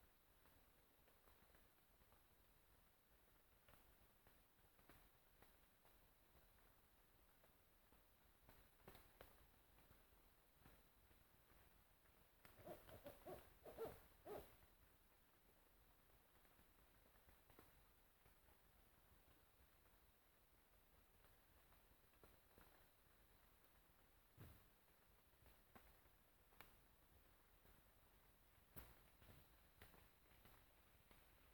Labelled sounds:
Fulvous Owl (Strix fulvescens)
- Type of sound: song